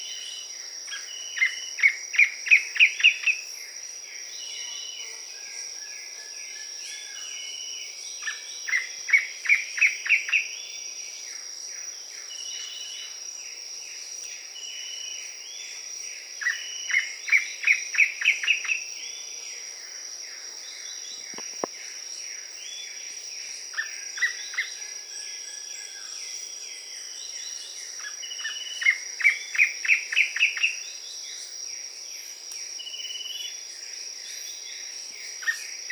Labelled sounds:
Black Antbird (Cercomacroides serva)
- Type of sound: song
- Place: Reserva Natural La Isla Escondida, Orito, Putumayo, Colombia
- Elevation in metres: 850
- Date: 2019-01-03 06:00